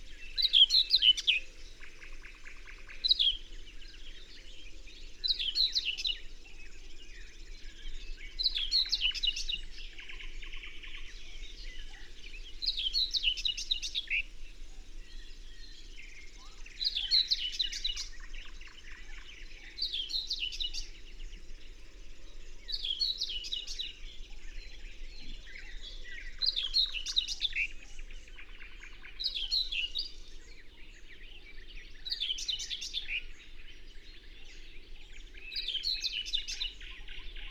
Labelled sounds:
Common Whitethroat (Curruca communis)
- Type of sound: song